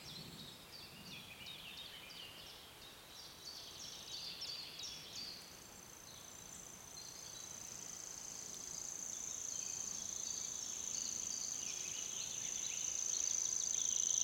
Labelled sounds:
Common Grasshopper Warbler (Locustella naevia)
- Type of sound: song